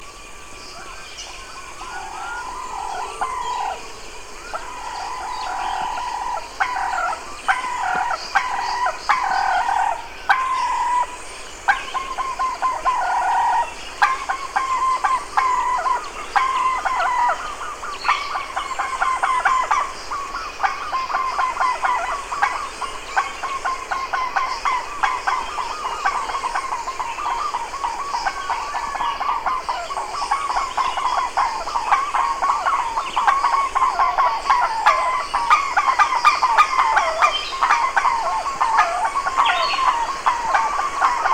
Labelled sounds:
Band-tailed Guan (Penelope argyrotis)
- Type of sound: call
- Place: Yacambu NP, Lara, Venezuela
- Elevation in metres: 1300
- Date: 1997-03-08 06:00
- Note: ID certainty 100%. (Archiv. tape 54 side A track 5 seq. A)